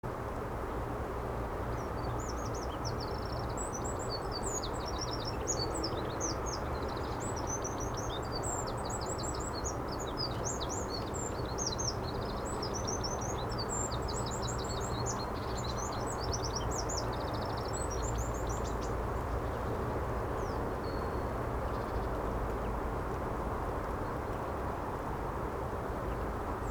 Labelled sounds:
Eurasian Wren (Troglodytes troglodytes)
- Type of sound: song
- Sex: male
- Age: adult
- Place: Cheboksary, Gorod Cheboksary, Chuvashia, Russian Federation
- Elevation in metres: 150
- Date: 2020-04-10 13:00